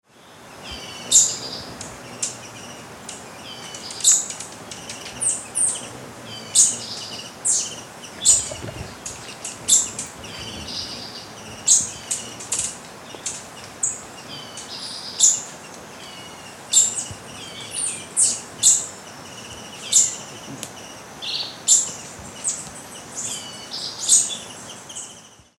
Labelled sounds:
Scaly-throated Foliage-gleaner (Anabacerthia variegaticeps)
- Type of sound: call
- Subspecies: temporalis
- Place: Pichincha: ridge between Río Mindo and Río Nambillo, 3 km SE Mindo, Ecuador
- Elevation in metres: 1600
- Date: 1995-12-04 08:05